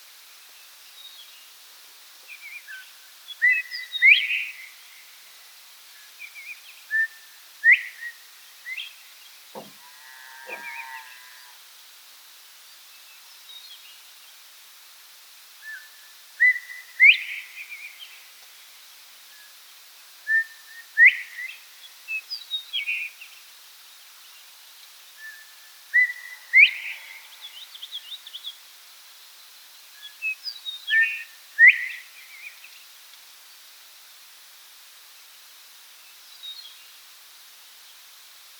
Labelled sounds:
Northern Bobwhite (Colinus virginianus)
- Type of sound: song
- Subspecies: floridanus
- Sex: male
- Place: Avon Park Air Force Range (Blood Road), Polk County, Florida, United States
- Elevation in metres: 20
- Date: 2018-03-30 07:30
- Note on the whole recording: Natural vocalizations between three Northern Bobwhite Recorded using Nokia Lumia 635 with Audio Recorder HiFi app; edited with Audacity: high-pass filter, noise reduction, and volume amplification. Open scrub/long-leaf pine habitat, dominated by palmettos. Clear skies, wind 3mph from S, 18°C